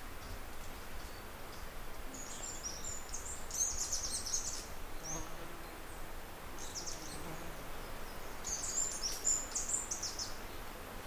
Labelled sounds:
Andean Emerald (Uranomitra franciae)
- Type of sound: song